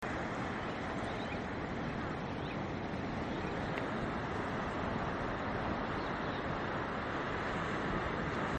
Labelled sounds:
Crested Lark (Galerida cristata)
- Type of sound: alarm call
- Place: Praia Norte, Viana do Castelo, Portugal
- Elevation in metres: 0
- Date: 2019-02-03 14:54
- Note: Sea background sound